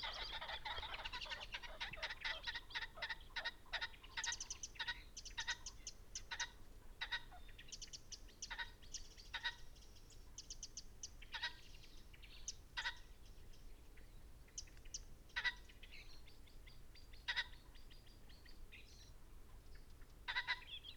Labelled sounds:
Common Pheasant (Phasianus colchicus)